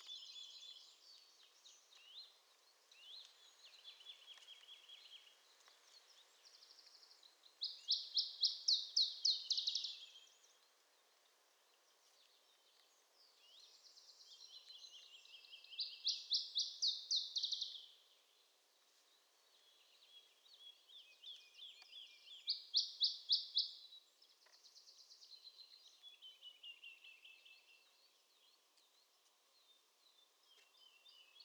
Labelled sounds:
Iberian Chiffchaff (Phylloscopus ibericus)
- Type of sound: song